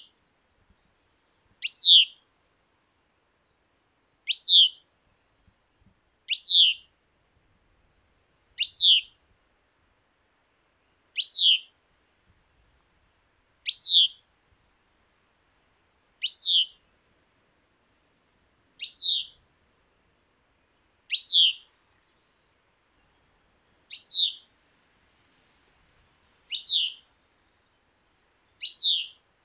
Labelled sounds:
Bicknell's Thrush (Catharus bicknelli)
- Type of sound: call